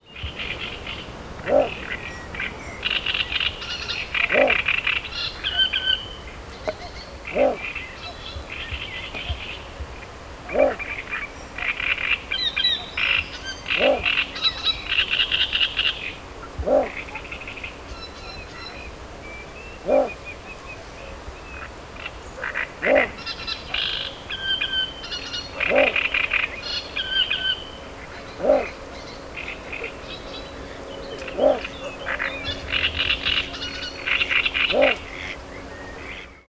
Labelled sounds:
Little Bittern (Ixobrychus minutus)
- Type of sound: song
- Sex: male
- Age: adult
- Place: Mantova, Provincia di Mantova, Lombardia, Italy
- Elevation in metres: 20
- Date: 2020-05-07 20:30